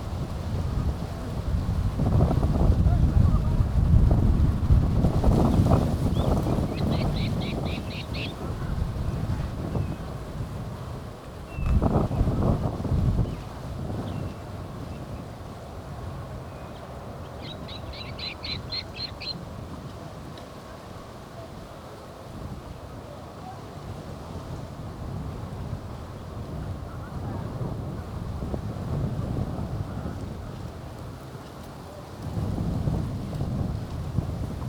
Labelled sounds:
Scissor-tailed Kite (Chelictinia riocourii)
- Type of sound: call